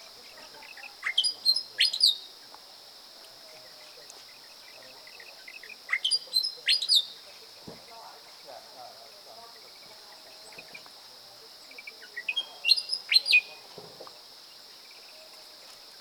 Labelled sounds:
Willie Wagtail (Rhipidura leucophrys)
- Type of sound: song